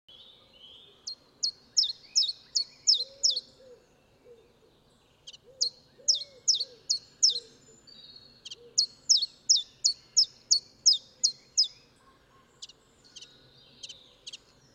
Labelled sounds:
Common Chiffchaff (Phylloscopus collybita)
- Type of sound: song
- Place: Dover District (near Goodnestone), Kent, England, United Kingdom
- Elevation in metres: 40
- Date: 2016-04-03 08:00
- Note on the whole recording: Beech woodland and young trees by pasture. Roland R-26 and Wildtronics parabolic mic